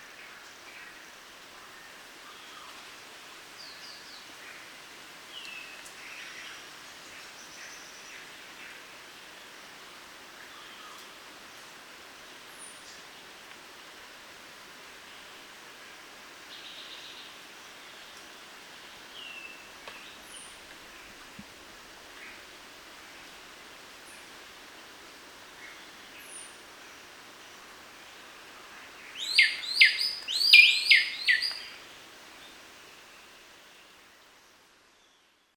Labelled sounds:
Cinnamon-vented Piha (Lipaugus lanioides)
- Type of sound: song